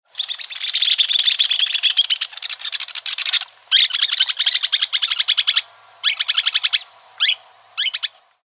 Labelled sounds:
Crested Hornero (Furnarius cristatus)
- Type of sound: song
- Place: San Jose de Las Salinas, Tulumba, Cordoba, Argentina
- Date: 2007-03-06